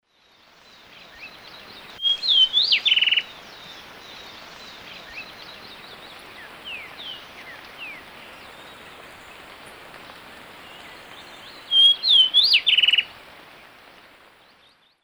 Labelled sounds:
Speckle-breasted Wren (Pheugopedius sclateri)
- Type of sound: song
- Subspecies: paucimaculatus
- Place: Loja: 'Reserva Jorupe' ca. 4 km E Macará, Ecuador
- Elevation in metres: 600
- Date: 1997-12-15